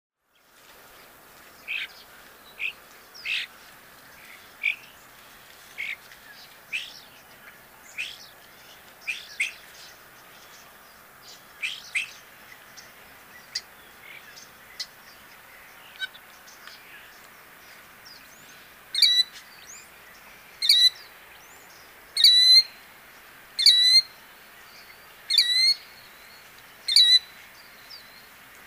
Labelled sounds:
Common Starling (Sturnus vulgaris)
- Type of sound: song
- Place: Cattle Call Park, Brawley, Imperial County, California, United States
- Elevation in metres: -50
- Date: 2018-01-30 08:18